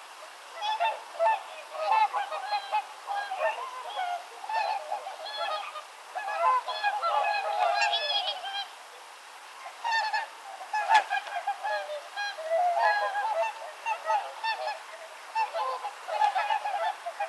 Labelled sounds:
Whooper Swan (Cygnus cygnus)